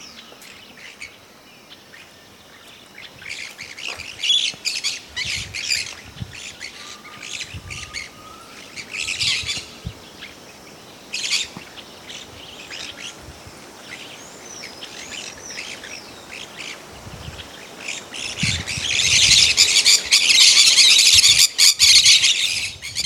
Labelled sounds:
Maroon-bellied Parakeet (Pyrrhura frontalis)
- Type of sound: call
- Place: Estancia Garay Cué, San Alfredo, Concepción, Paraguay
- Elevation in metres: 160
- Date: 2014-09-16 08:30